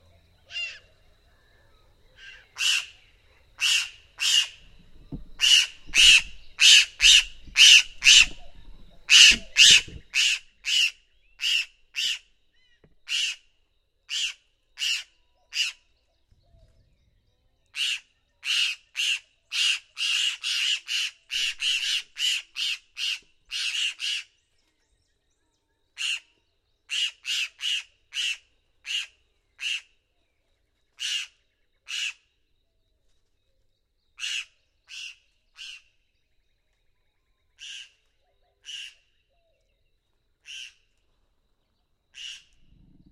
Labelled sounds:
White-throated Magpie-Jay (Calocitta formosa)
- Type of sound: song
- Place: Maninallcingo. entre Ahuehuetltlan y Piaxtla, Puebla, Mexico
- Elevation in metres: 1500
- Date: 2016-07-16 07:00